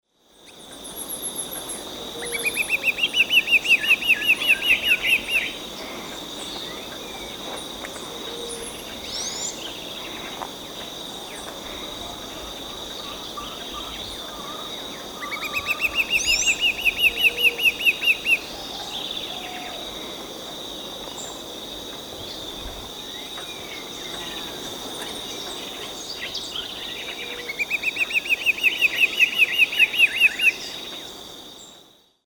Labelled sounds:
Yellow-cheeked Becard (Pachyramphus xanthogenys)
- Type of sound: song
- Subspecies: xanthogenys
- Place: Zamora-Chinchipe: S of Palanda, Ecuador
- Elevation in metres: 1200